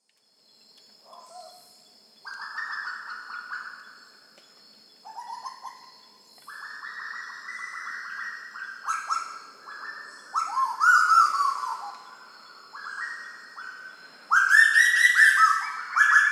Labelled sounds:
Black-billed Koel (Eudynamys melanorhynchus)
- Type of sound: call
- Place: Sulawesi: Tangkoko lowlands, Indonesia
- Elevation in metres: 30
- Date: 2018-05-04 18:30